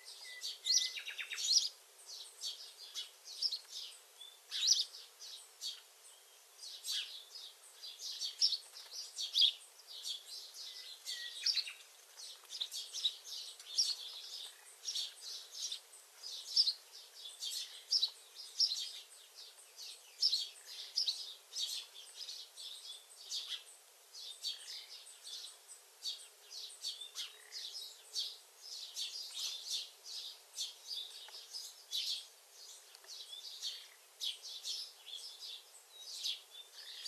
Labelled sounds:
House Sparrow (Passer domesticus)